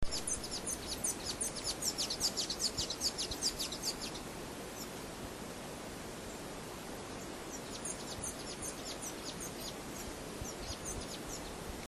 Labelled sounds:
Rust-and-yellow Tanager (Thlypopsis ruficeps)
- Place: Bosque Ampay, Apurimac, Peru
- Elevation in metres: 2900
- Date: 2006-04-23 12:00